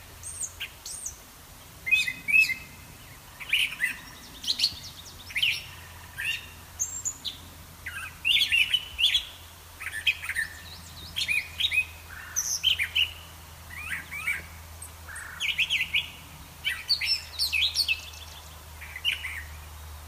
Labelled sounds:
Brown Thrasher (Toxostoma rufum)
- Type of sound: song